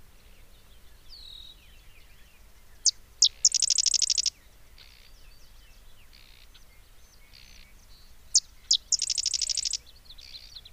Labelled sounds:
Sedge Wren (Cistothorus stellaris)